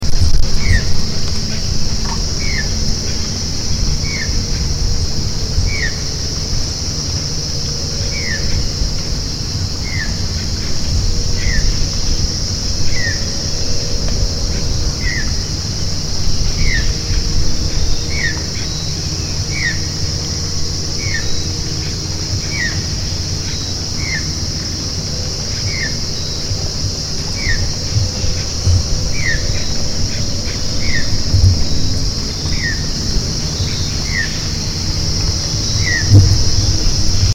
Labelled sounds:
Channel-billed Toucan (Ramphastos vitellinus)
- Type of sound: song
- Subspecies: culminatus
- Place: Sani lodge, Napo, Ecuador
- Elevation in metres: 200
- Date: 2009-07-10 6:45